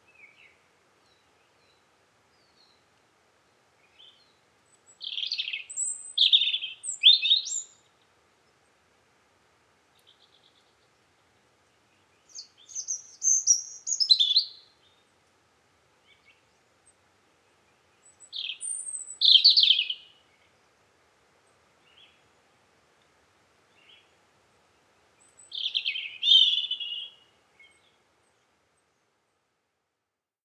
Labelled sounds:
European Robin (Erithacus rubecula)
- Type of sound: song